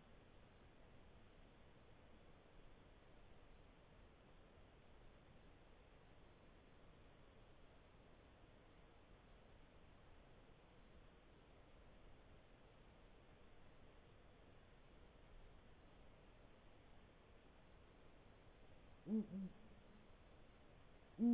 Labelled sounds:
Blakiston's Fish Owl (Bubo blakistoni)
- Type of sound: duet